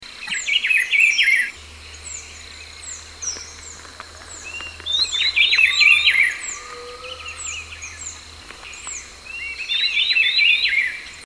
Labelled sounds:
Rufous-browed Peppershrike (Cyclarhis gujanensis)
- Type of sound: song
- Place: Fazenda Renova, Taguatinga, Tocantins, Brazil
- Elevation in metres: 480
- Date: 2019-11-01 05:30